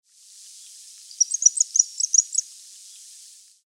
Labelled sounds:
Cattle Tyrant (Machetornis rixosa)
- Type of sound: song
- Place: Saladillo, Buenos Aires, Argentina